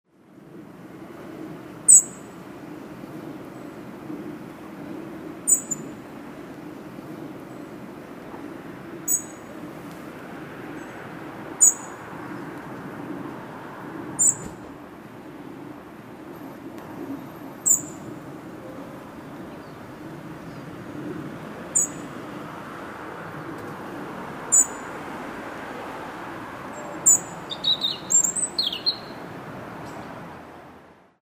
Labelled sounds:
European Robin (Erithacus rubecula)
- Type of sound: call, song
- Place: Palazzolo sull'Oglio, Provincia di Brescia, Lombardia, Italy
- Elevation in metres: 180
- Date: 2016-10-29 09:52